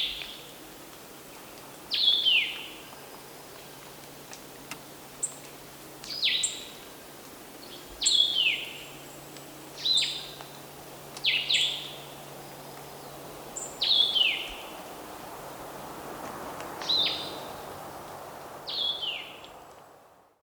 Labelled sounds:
Blue-headed Vireo (Vireo solitarius)